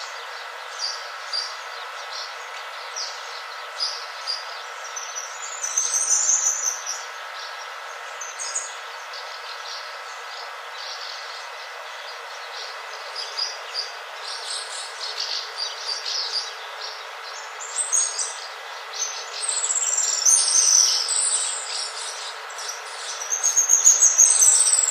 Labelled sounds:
Little Swift (Apus affinis)
- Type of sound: flight call